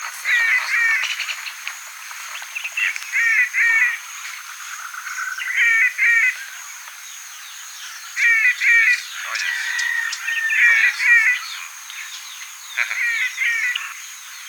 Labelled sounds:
Yellow-browed Camaroptera (Camaroptera superciliaris)
- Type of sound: call, song
- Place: Oke-Eri/Ogbogbo, Ijebu ode, Ogun State, Nigeria
- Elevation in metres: 120
- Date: 2018-01-29 08:00